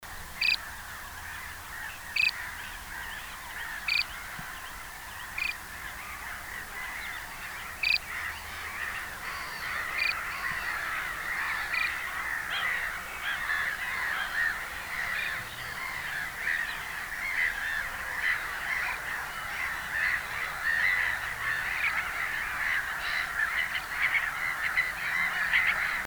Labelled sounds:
Great Grey Shrike (Lanius excubitor)
- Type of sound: flight call, song
- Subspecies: excubitor
- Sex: male
- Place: Pomiechówek (near Pomiechowo), Nowy Dwór Mazowiecki County, Masovian Voivodeship, Poland
- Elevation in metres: 70
- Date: 2013-04-22 18:30
- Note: Probably male to female in the flight